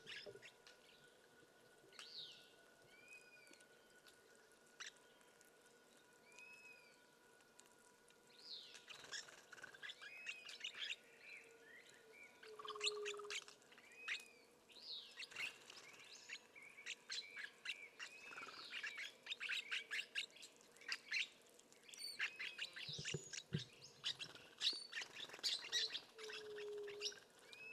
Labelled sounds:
Mexican Parrotlet (Forpus cyanopygius)
- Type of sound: call